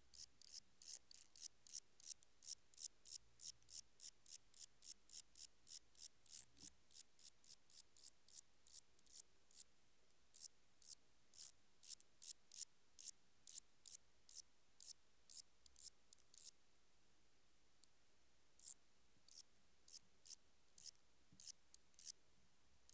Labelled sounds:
Metrioptera saussuriana
- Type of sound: calling song